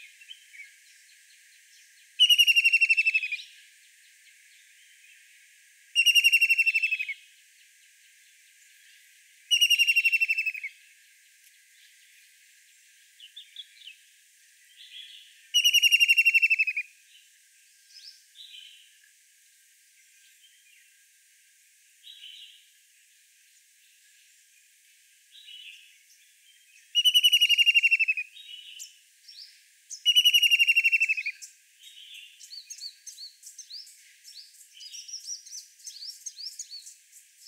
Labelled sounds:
White-throated Kingfisher (Halcyon smyrnensis)